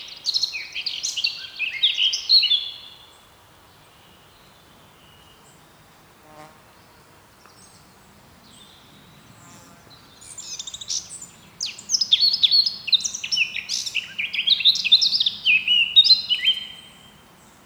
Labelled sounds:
Eurasian Blackcap (Sylvia atricapilla)
- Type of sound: song